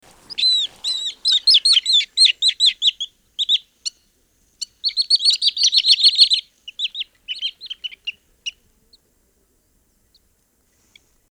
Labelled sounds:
Wood Sandpiper (Tringa glareola)
- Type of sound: call
- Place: Bilen Lodge, Ethiopia
- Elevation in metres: 800
- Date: 2014-12-22 15:30
- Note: calls from a few birds flushing off of a large but receding seasonal wetland